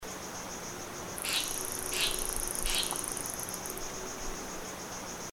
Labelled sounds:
Masked Tityra (Tityra semifasciata)
- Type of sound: call
- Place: Pava Negra Nature Reserve - Florencia, Caquetá., Colombia
- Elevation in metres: 1400
- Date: 2021-04-22 11:30